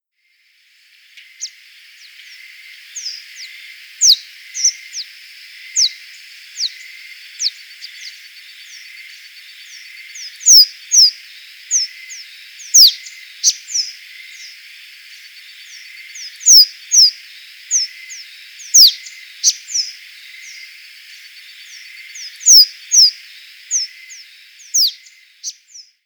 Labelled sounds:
Blue-and-white Swallow (Pygochelidon cyanoleuca)
- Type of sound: song
- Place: Parque Regional Barbas-Bremen, Filandia, Quindio, Colombia
- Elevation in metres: 1800
- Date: 2008-02-18 13:00